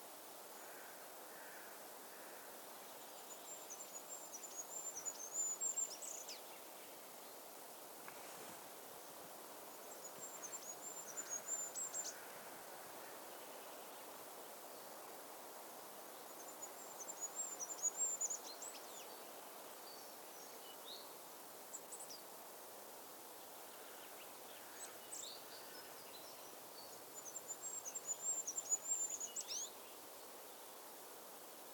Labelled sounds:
Goldcrest (Regulus regulus)
- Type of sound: song